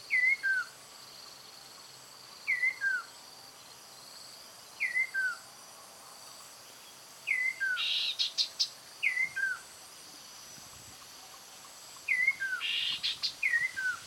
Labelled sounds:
Chestnut-capped Babbler (Timalia pileata)